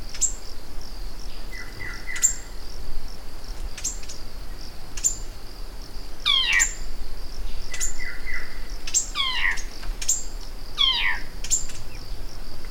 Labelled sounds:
Moustached Wren (Pheugopedius genibarbis)
- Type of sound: call